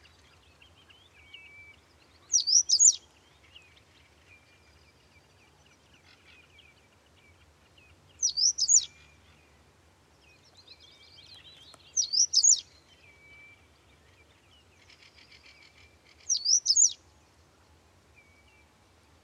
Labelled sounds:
Citrine Wagtail (Motacilla citreola)
- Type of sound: song